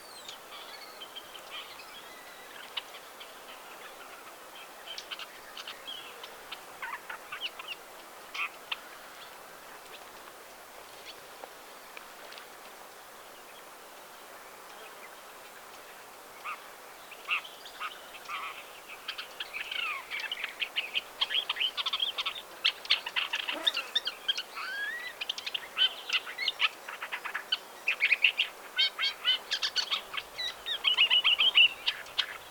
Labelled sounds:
Isabelline Shrike (Lanius isabellinus)
- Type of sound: song